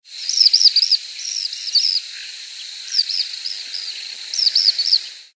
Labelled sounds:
Grey-rumped Swift (Chaetura cinereiventris)
- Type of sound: song
- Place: PN Iguazu-Yacaratia, Misiones, Argentina
- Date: 1999-05-03